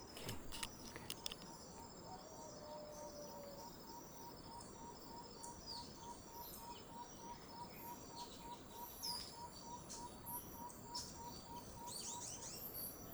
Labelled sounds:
Spotted Bamboowren (Psilorhamphus guttatus)
- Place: Ubatuba, São Paulo, Brazil
- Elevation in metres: 30
- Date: 2021-01-07 17:00